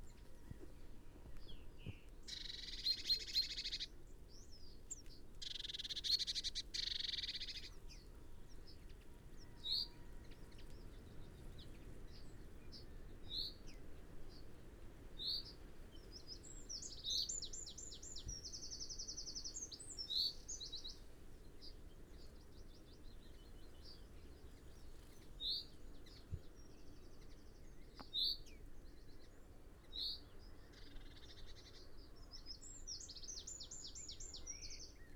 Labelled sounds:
Eurasian Blue Tit (Cyanistes caeruleus)
- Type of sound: call
- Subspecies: obscurus
- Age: adult
- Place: Ryedale District (near West Lutton), North Yorkshire, England, United Kingdom
- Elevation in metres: 90
- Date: 2023-05-04 06:02